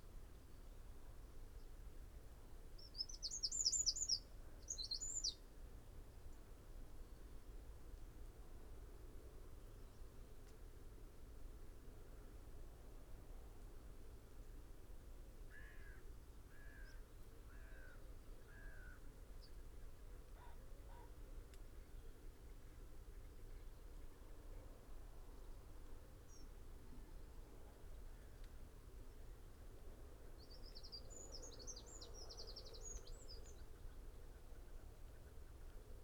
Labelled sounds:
Eurasian Wren (Troglodytes troglodytes)